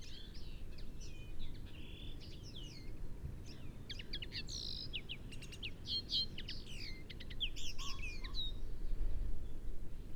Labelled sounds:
Common Linnet (Linaria cannabina)